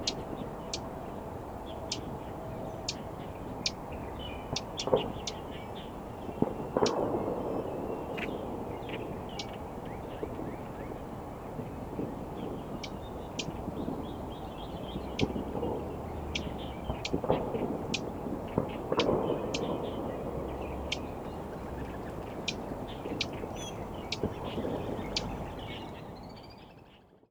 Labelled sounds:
Dusky Warbler (Phylloscopus fuscatus)
- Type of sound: call